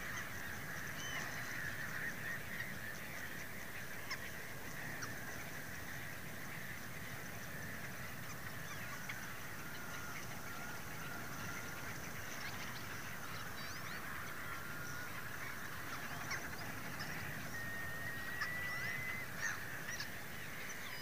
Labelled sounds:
Northern Lapwing (Vanellus vanellus)